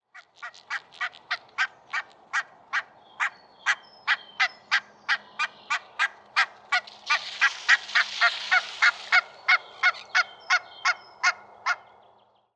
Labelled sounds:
Barnacle Goose (Branta leucopsis)
- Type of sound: call
- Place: Bådahällan, Umeå Municipality, Västerbotten County, Sweden
- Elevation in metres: 0
- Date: 2023-05-23 07:00